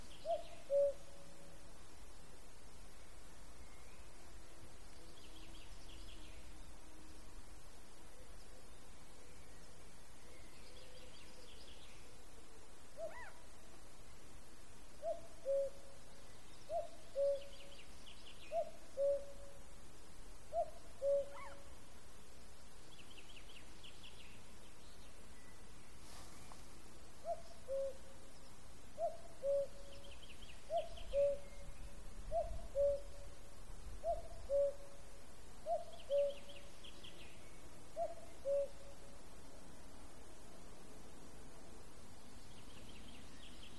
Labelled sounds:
Common Cuckoo (Cuculus canorus)
- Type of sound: song
- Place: Lochindorb, Highland Council, Scotland, United Kingdom
- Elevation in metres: 300
- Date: 2021-05-14 15:30